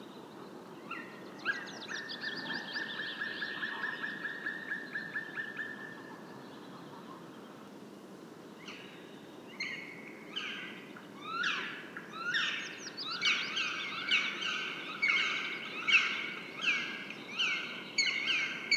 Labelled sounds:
Black Woodpecker (Dryocopus martius)
- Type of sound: call
- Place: Stöcke, Umeå, Västerbottens län, Sweden
- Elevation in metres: 40
- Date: 2018-06-01 08:30